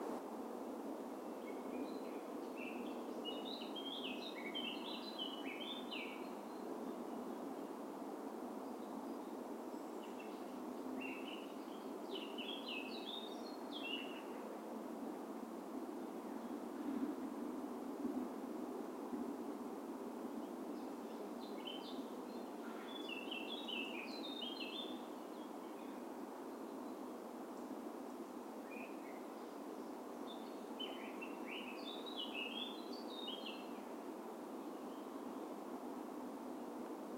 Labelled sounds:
Eurasian Blackcap (Sylvia atricapilla)
- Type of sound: song
- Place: Augsburg, Hugenotten Weg -7brusta.nihol, Germany
- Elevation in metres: 500
- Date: 2016-07-17 08:30
- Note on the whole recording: in mixed forest -- sound was trapped -{habi IV}